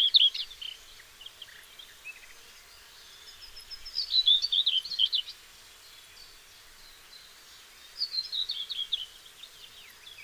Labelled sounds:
Common Whitethroat (Curruca communis)